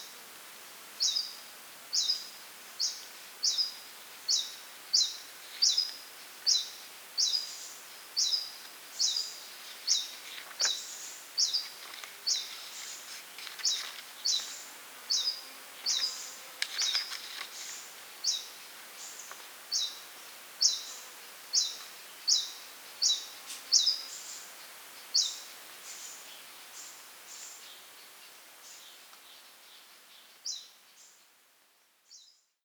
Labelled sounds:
Hume's Leaf Warbler (Phylloscopus humei)
- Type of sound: call